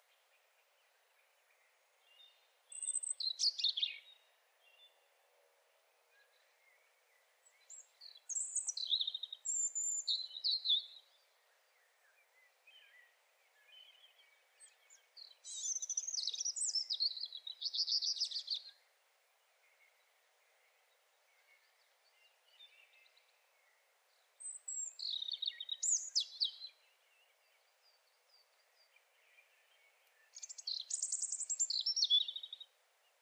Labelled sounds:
European Robin (Erithacus rubecula)
- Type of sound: song
- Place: Oder-Spree (near Spreenhagen), Brandenburg, Germany
- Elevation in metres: 40
- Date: 2020-03-29 06:08